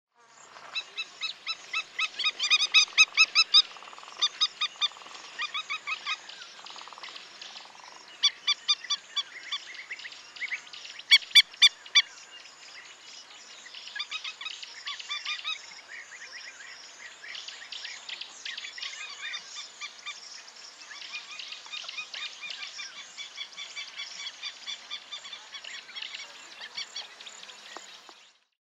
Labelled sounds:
African Wattled Lapwing (Vanellus senegallus)
- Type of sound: call
- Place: dam west of Chisamba, Central province, Zambia
- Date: 2017-12-04 08:30